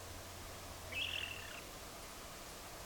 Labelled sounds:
Water Rail (Rallus aquaticus)
- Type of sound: nocturnal flight call
- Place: Arrondissement de Poitiers (near Liniers), Vienne, Nouvelle-Aquitaine, France
- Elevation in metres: 130
- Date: 2022-03-21 23:30